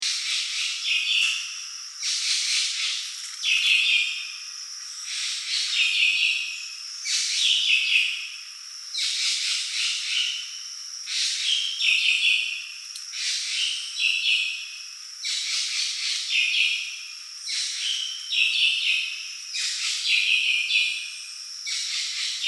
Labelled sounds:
Balicassiao (Dicrurus balicassius)
- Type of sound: call, song
- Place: Los Banos (near Los Baños), Laguna, Calabarzon, Philippines
- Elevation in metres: 380
- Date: 2019-02-18 14:30
- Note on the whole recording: Please confirm. Record came from soundscape recordings deployed at the area for 2 weeks